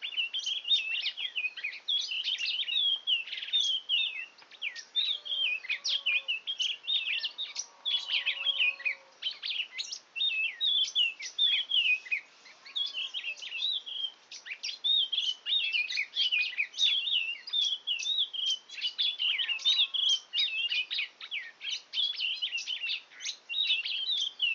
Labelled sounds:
White-browed Scrub Robin (Cercotrichas leucophrys)